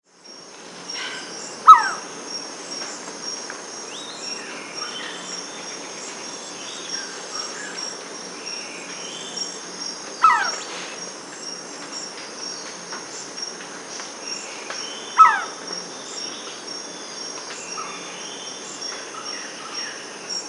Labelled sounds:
Bornean Banded Pitta (Hydrornis schwaneri)
- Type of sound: song
- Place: Danum Valley Field Centre, Danum Valley, Sabah, Borneo, Malaysia
- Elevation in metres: 160
- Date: 2013-12-29 07:14
- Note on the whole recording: The bird call right below the restaurant. It is the staff in the kitchen, heard in the background